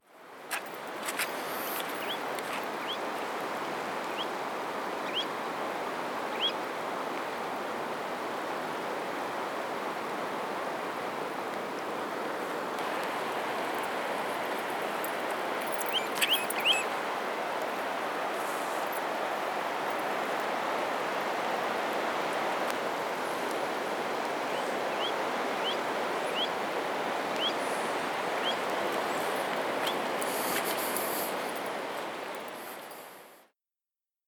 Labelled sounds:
Pacific Golden Plover (Pluvialis fulva)
- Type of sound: call
- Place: Lowanatom, Vanuatu
- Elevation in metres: 10
- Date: 2020-10-17 00:04